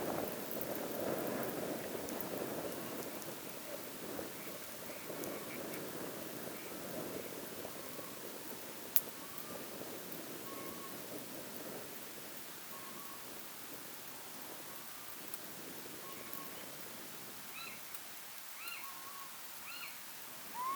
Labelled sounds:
Little Owl (Athene noctua)